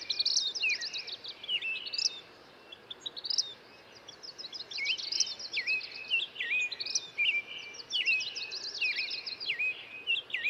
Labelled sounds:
Vermilion Flycatcher (Pyrocephalus obscurus)
- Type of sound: dawn song